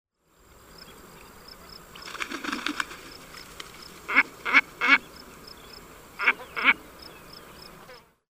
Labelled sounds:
White-faced Ibis (Plegadis chihi)
- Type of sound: flight call
- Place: Twin Lakes Golf Course, Willcox, Arizona, United States
- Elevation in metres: 1300
- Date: 2019-08-01 15:42
- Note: three took flight